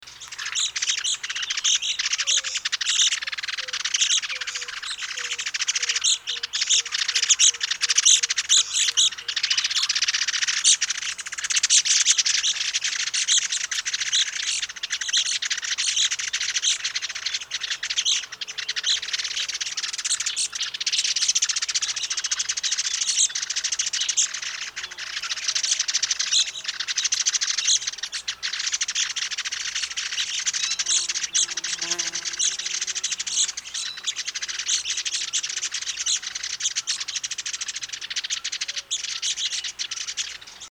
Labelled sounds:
Bronze Mannikin (Spermestes cucullata)
- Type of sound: call
- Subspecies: scutata
- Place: Gambela, trail from the Metu road to the Baro River, Ethiopia
- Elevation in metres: 460
- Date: 2014-12-14 16:00
- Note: calls from a flock of at least 30-40 birds moving through open, disturbed secondary forest